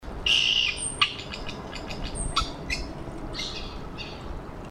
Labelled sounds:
Giant Cowbird (Molothrus oryzivorus)
- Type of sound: call
- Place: Rio Jurubatuba, Santos, São Paulo, Brazil
- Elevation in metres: 10
- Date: 2011-05-17 07:30
- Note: About 30 birds in the magrove forest